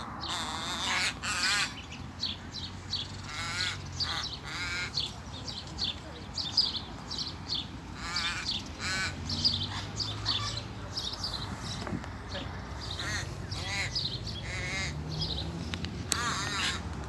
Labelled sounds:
Forest Raven (Corvus tasmanicus)
- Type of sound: song
- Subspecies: tasmanicus
- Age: adult
- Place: Twelve Apostles, Port Campbell National Park, Corangamite Shire, Victoria, Australia
- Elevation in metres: 50
- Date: 2022-12-30 10:06